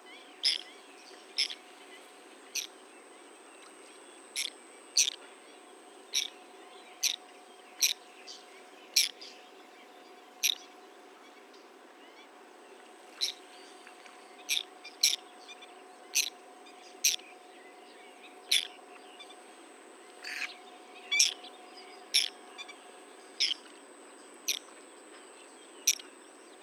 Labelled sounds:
Whiskered Tern (Chlidonias hybrida)
- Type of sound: flight call